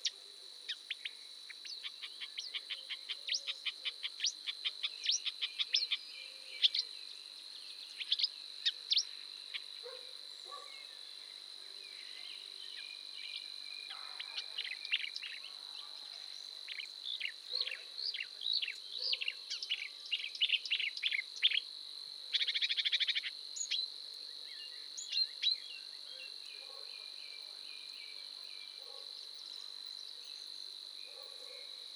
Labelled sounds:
Marsh Warbler (Acrocephalus palustris)
- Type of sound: song